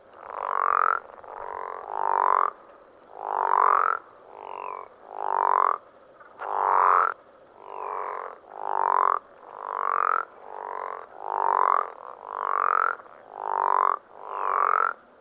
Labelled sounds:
Crawfish Frog (Lithobates areolatus)
- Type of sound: advertisement call
- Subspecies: areolatus
- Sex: male
- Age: adult
- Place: Cat Spring, Colorado County, Texas, United States
- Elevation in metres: 60
- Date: 2015-03-11 22:15